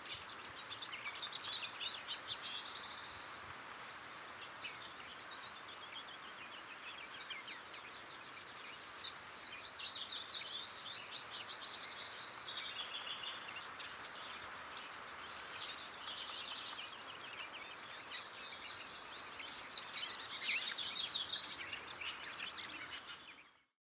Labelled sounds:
Townsend's Warbler (Setophaga townsendi)